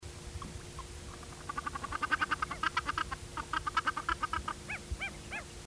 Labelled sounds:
Andean Goose (Chloephaga melanoptera)
- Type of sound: call
- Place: Argentina Jujuy: Laguna Runtuyoc, Argentina
- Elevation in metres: 3500
- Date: 2009-03-22 12:30